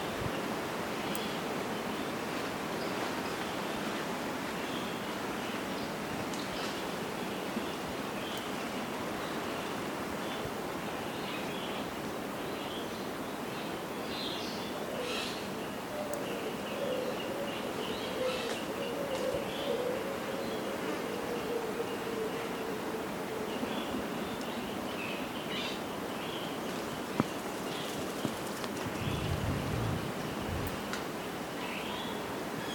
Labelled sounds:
Mariana Fruit Dove (Ptilinopus roseicapilla)
- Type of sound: song